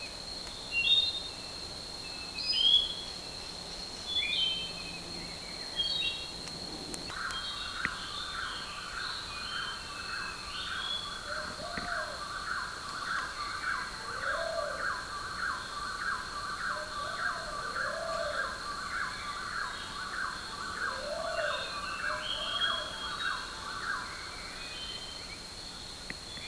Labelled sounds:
Chestnut Wood Quail (Odontophorus hyperythrus)
- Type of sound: song
- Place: Parque Regional Barbas-Bremen, Filandia, Quindio. Sector Barbas, Colombia
- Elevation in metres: 1800
- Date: 2009-06-19 07:00
- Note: Ref: PNR Barbas 004A 2051. Bosque montano bajo. Vocalización Natural. Grabaciones realizadas junto con Pedro Jose Cardona Camacho